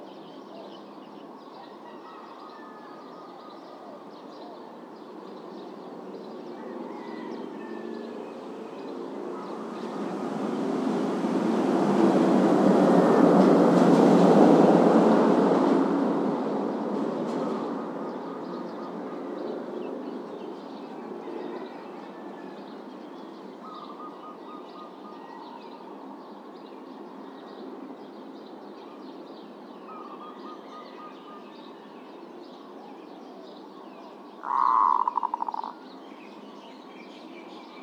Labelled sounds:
Zebra Dove (Geopelia striata)